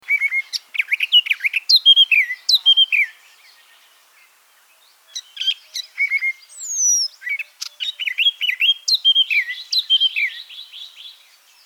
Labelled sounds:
White-throated Robin-Chat (Cossypha humeralis)
- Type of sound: song
- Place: Mkhuze Game Reserve, Kwazulu-Natal, South Africa
- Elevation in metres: 120
- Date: 2019-11-07 06:09